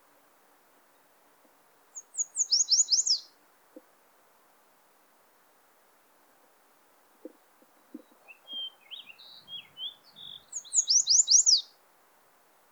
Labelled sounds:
American Yellow Warbler (Setophaga aestiva)
- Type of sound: song
- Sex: male
- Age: adult
- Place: Sag DOT Station, North Slope, Alaska, United States
- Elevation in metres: 460
- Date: 2021-06-02 03:50